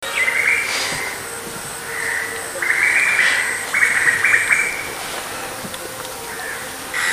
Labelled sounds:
Asian Koel (Eudynamys scolopaceus)
- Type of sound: call
- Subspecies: scolopaceus
- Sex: female
- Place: Kollam area backwaters, Kerala, India
- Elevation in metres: 0